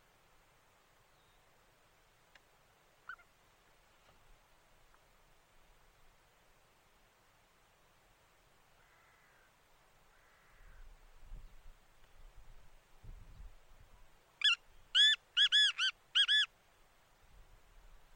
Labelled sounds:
Black Francolin (Francolinus francolinus)